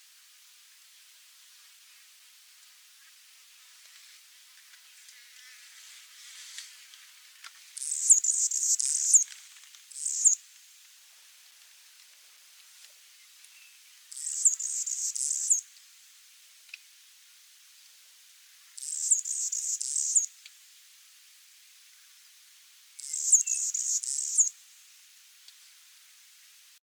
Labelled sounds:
Anna's Hummingbird (Calypte anna)
- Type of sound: song